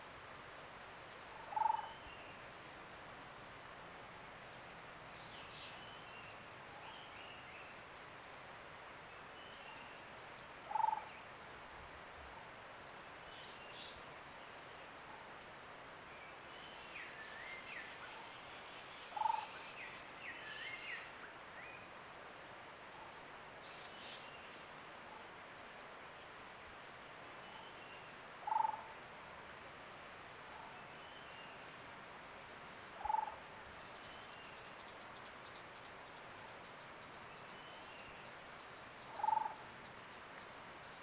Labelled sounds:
Lineated Barbet (Psilopogon lineatus)
- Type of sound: call
- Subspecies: hodgsoni
- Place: Mae Hia woodland, Chiang Mai, Thailand
- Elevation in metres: 360
- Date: 2018-06-22 11:33